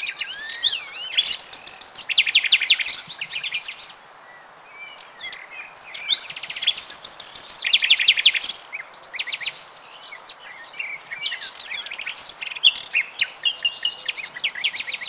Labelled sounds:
Common Nightingale (Luscinia megarhynchos)
- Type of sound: song